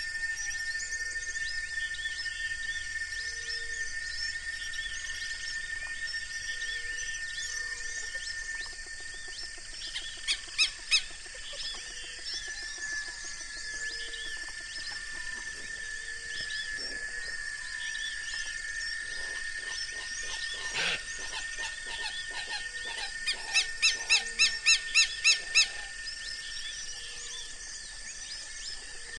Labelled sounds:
Southern Lapwing (Vanellus chilensis)
- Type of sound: call